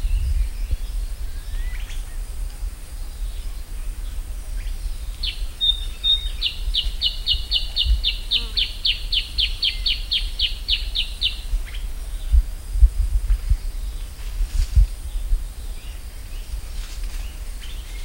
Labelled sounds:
Black-headed Bulbul (Brachypodius melanocephalos)
- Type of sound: call